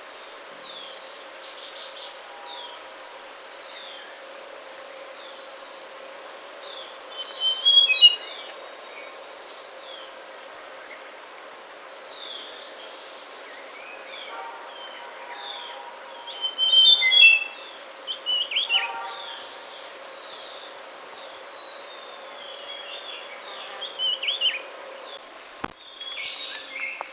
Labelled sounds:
White-tailed Robin (Myiomela leucura)
- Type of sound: song